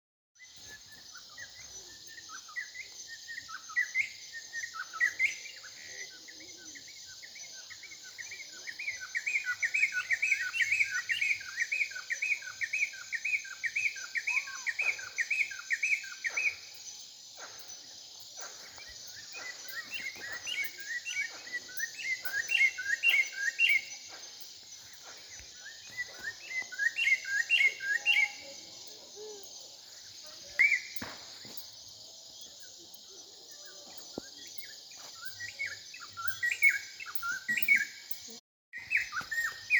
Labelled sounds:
White-browed Robin-Chat (Cossypha heuglini)
- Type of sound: dawn song
- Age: adult
- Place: amani nature reserve, Tanzania
- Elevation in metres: 950
- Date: 2020-09-23 07:00
- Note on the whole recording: in cinnamon tree few meter from our camp other sound is blue monkey